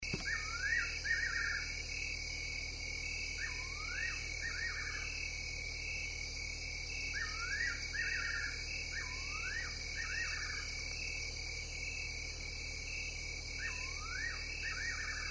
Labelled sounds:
Fiery-necked Nightjar (Caprimulgus pectoralis)
- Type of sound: song
- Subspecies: fervidus
- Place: Xugana Island, Okavango Delta, Botswana
- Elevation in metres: 1000
- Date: 2011-03-20
- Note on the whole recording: Two birds counter-calling in some distance; heard only